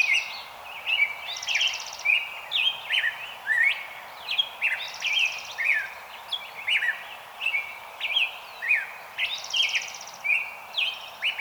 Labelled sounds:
Black-headed Grosbeak (Pheucticus melanocephalus)
- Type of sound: song